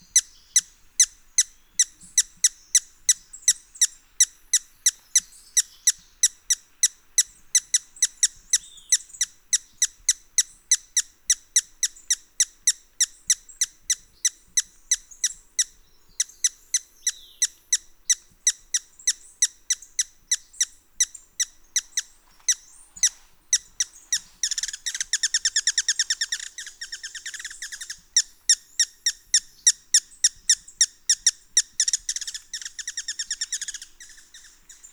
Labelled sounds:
Fiery-throated Hummingbird (Panterpe insignis)
- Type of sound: call